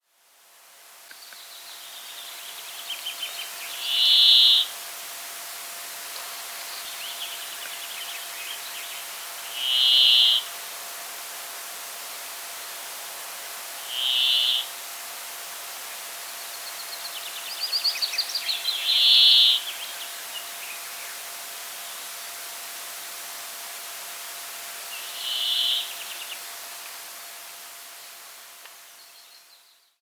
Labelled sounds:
Brambling (Fringilla montifringilla)
- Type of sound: song
- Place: Flatruet, Härjedalen, Jämtlands län, Sweden
- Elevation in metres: 950
- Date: 2015-06-04 17:00